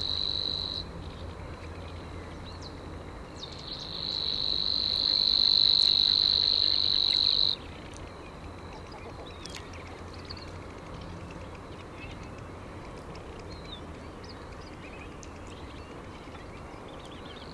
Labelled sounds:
Savi's Warbler (Locustella luscinioides)
- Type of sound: song